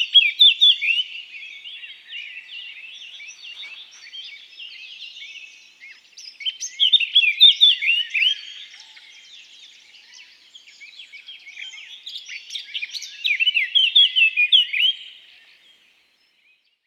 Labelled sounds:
Eurasian Blackcap (Sylvia atricapilla)
- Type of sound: song